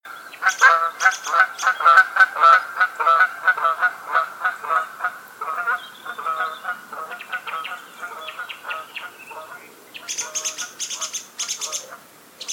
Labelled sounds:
Canada Goose (Branta canadensis)
- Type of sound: flight call
- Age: adult
- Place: Geel, Antwerpen, Vlaanderen, Belgium
- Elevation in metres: 20
- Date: 2020-03-25 19:30